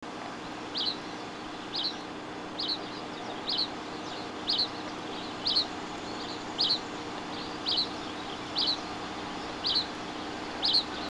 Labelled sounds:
Sierran Elaenia (Elaenia pallatangae)
- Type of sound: song
- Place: Collpapampa - Santa Teresa (Cusco), Peru
- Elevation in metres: 2850
- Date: 2008-08-29 10:00